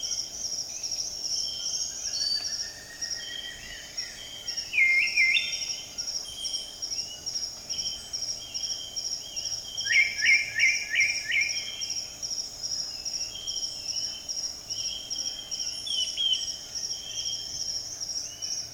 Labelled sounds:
Lawrence's Thrush (Turdus lawrencii)